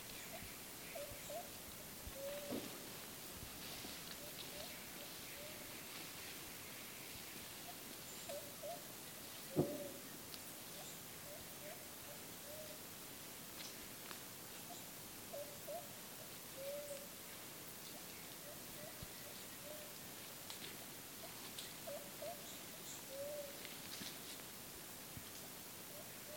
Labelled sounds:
Plumbeous Pigeon (Patagioenas plumbea)
- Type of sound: song
- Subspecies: plumbea
- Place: Doutor Pedrinho, Santa Catarina, Brazil
- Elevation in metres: 750
- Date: 2018-07-07 09:00